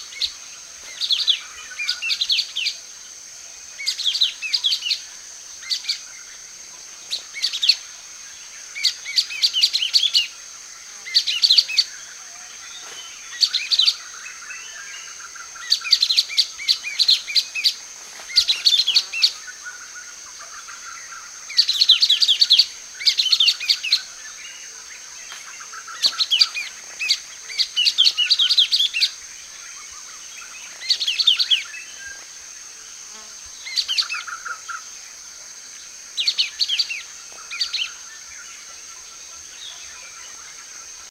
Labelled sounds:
White-chinned Prinia (Schistolais leucopogon)
- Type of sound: song